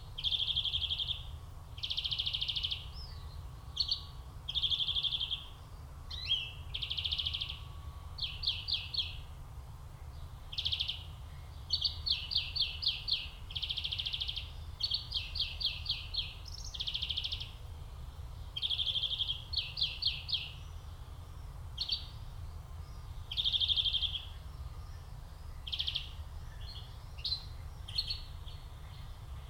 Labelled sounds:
European Greenfinch (Chloris chloris)
- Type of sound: song